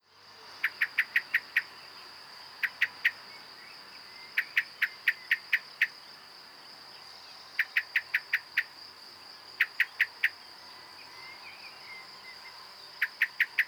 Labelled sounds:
Common Blackbird (Turdus merula)
- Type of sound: alarm call
- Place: Tonnac, Tarn, Occitanie, France
- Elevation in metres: 500
- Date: 2017-05-14 12:15
- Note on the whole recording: SAme bird as XC385894. High-pass filter (1200Hz, 6dB)